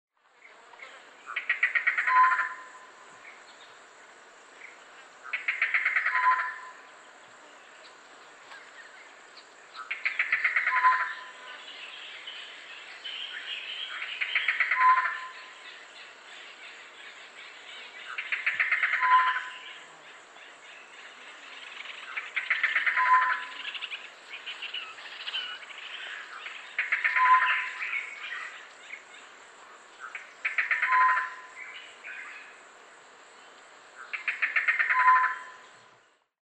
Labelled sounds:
Swamp Boubou (Laniarius bicolor)
- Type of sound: song
- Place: Shakawe River Lodge area, Botswana
- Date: 2016-11-19 16:00